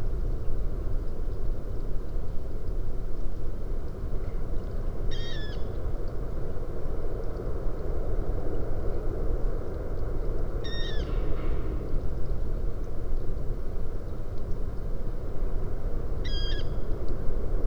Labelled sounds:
Water Rail (Rallus aquaticus)
- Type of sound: call